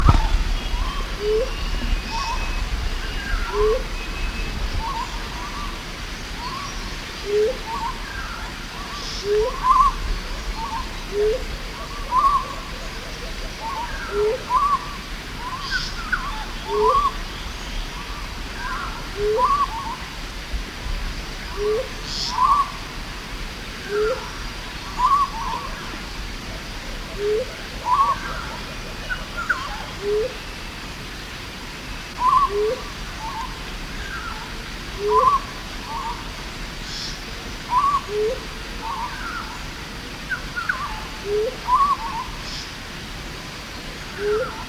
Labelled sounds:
Wetar Ground Dove (Pampusana hoedtii)
- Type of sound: song
- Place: about 1 km from the main road, about 5 km from Indonesia in East Timor, East Timor
- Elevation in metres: 5
- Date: 2005-05-04
- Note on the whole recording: Previously published on AVoCet as AV4204. Certainty: seen. ID determined by: 100%. GPS: Google Earth. Habitat: This bird is on the drier slope above the valley with the tall trees where other Wetar Ground-Doves are calling. and its calling from about 12 m up in a 15 m tree which emerges above the general level of the bamboo and other trees in the area.. narration sounds very fast